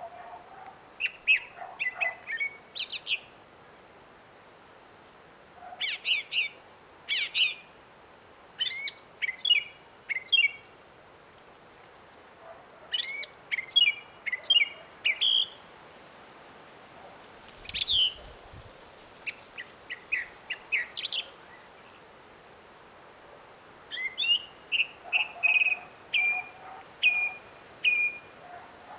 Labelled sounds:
Song Thrush (Turdus philomelos)
- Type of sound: song